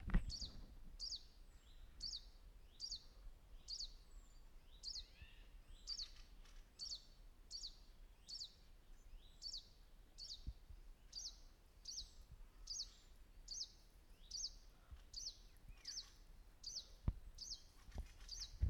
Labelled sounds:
Greenish Warbler (Phylloscopus trochiloides)
- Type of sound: call
- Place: Gmina Goniądz (near Goniądz), moniecki, podlaskie, Poland
- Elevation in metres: 120
- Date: 2017-07-16 05:30